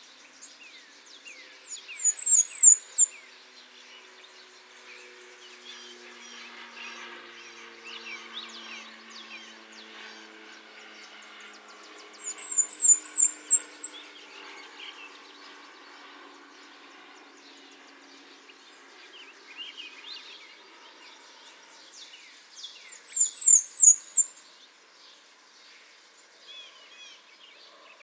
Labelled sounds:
Blackburnian Warbler (Setophaga fusca)
- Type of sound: song